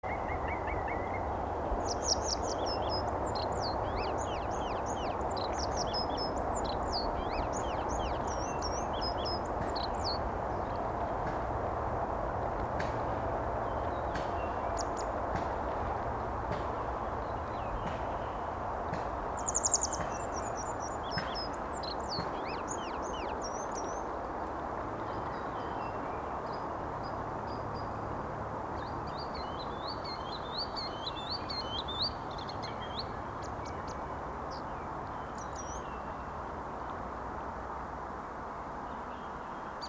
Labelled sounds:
Grey Wagtail (Motacilla cinerea)
- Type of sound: call, song
- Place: Surgutsky District, Khanty-Mansiyskiy avtonomnyy okrug, Russian Federation
- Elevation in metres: 40
- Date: 2018-05-28 17:00